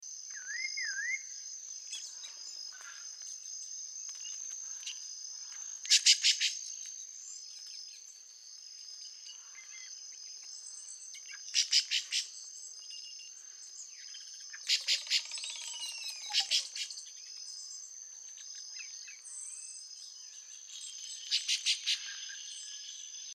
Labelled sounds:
Pale-breasted Thrush (Turdus leucomelas)
- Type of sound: call, song
- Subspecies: leucomelas
- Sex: male
- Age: adult
- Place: Barba Azul Nature Reserve, Beni, Bolivia
- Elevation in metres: 150
- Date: 2021-11-14 05:34
- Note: two birds interacting physically--not sure if it was attempted copulation or a territorial fight; one song phrase and some calls